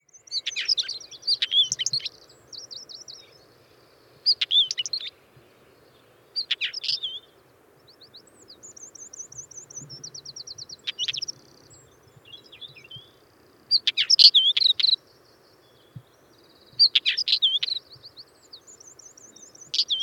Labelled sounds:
Northern Wheatear (Oenanthe oenanthe)
- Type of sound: song
- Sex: male
- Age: adult
- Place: Cowmahon, Waterford, County Waterford, Ireland
- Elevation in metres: 380
- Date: 2022-04-03 09:00